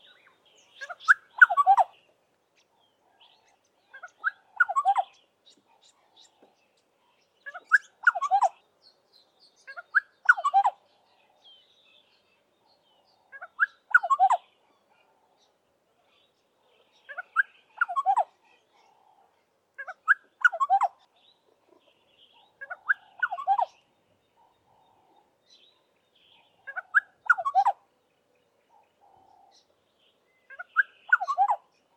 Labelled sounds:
Black-headed Oriole (Oriolus larvatus)
- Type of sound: song
- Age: adult
- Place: Makana Local Municipality (near Kings Heights), Western District, Eastern Cape, South Africa
- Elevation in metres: 240
- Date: 2021-10-10 08:30
- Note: Oriole seen singing from a tree near a flowering Schotia afra tree where it would drink the nectar. Recorded in the early morning in springtime